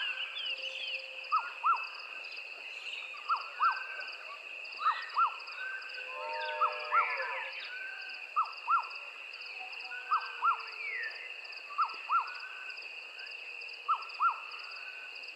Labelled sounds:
Freckled Nightjar (Caprimulgus tristigma)
- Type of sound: song